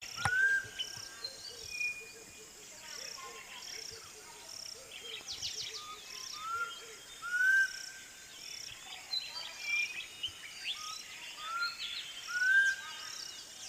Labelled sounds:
Black Cuckoo (Cuculus clamosus)
- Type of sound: song
- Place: Kouman Taingui, Dalaba, Guinea
- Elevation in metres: 1100
- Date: 2022-05-23 09:00